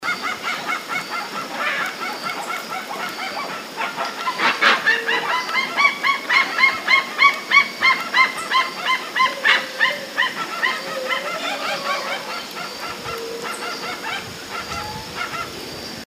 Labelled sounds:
Chestnut-bellied Guan (Penelope ochrogaster)
- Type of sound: alarm call
- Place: Rio Preto, Unaí, Minas Gerais, Brazil
- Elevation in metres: 650
- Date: 2011-07-20 17:07
- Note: A flock of about 10-15 birds. Gallery forest in the right bank of the Rio Preto